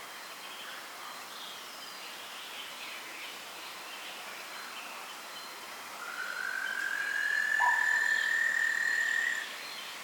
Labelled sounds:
Scaly-throated Honeyguide (Indicator variegatus)
- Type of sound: song